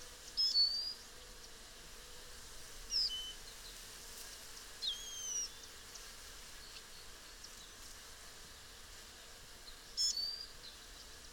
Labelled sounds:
Lesser Goldfinch (Spinus psaltria)
- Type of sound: call